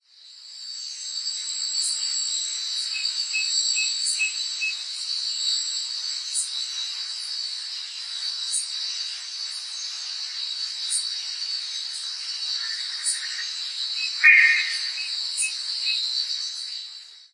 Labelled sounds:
Peter's Tree Frog (Nyctixalus pictus)
- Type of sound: advertisement call
- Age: adult
- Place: Bukit Timah Nature Reserve, Singapore
- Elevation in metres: 50